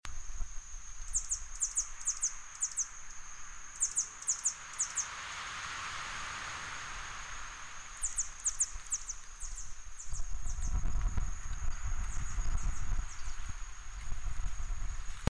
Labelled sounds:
Glittering-throated Emerald (Chionomesa fimbriata)
- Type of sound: song
- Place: APA de Anhatomirim, Governador Celso Ramos, Santa Catarina, Brazil
- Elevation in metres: 05
- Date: 2010-03-11